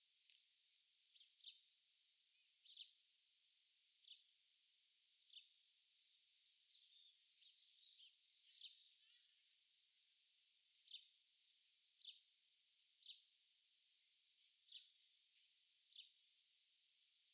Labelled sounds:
White-crested Tyrannulet (Serpophaga subcristata)
- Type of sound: song